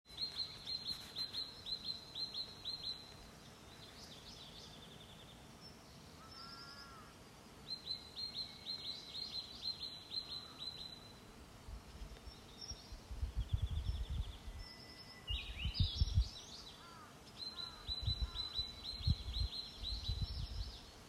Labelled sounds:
Green-backed Tit (Parus monticolus)
- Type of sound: song
- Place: Linjiapu, Baoshan, Yunnan, China
- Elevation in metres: 2200
- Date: 2022-05-18 10:20